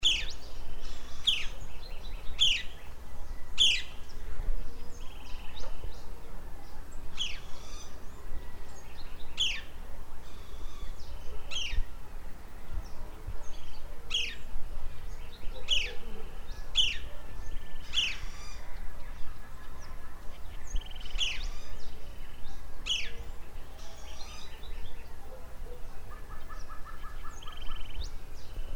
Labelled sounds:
Boat-billed Flycatcher (Megarynchus pitangua)
- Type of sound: alarm call, call
- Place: Heredia Province, Costa Rica
- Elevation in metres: 1200
- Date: 2014-03-09 05:30